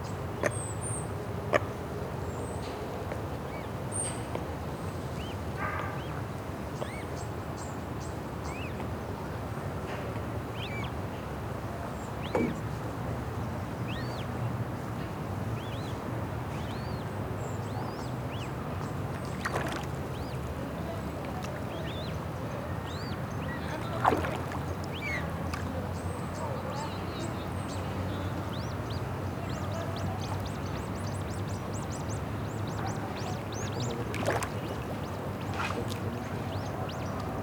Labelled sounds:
American Coot (Fulica americana)